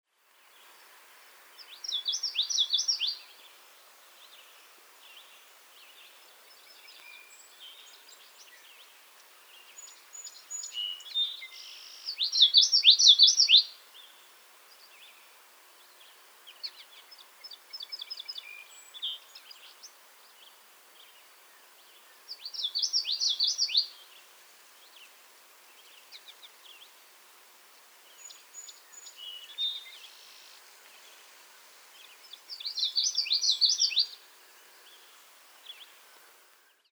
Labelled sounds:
Common Yellowthroat (Geothlypis trichas)
- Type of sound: song
- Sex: male
- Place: Godmanchester, Le Haut-Saint-Laurent, Québec, Canada
- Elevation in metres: 100
- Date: 2016-06-19 05:21
- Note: Habitat: shrubland, mature deciduous forest, field